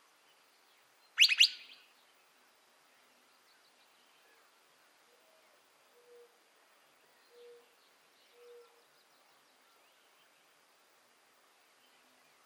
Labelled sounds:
Curve-billed Thrasher (Toxostoma curvirostre)
- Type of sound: call